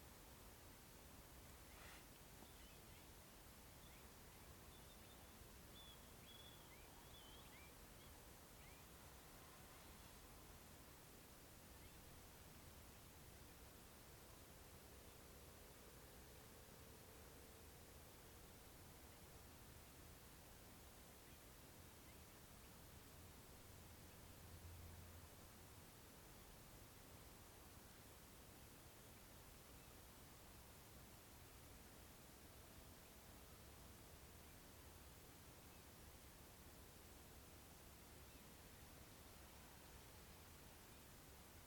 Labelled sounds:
Spotted Crake (Porzana porzana)
- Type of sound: song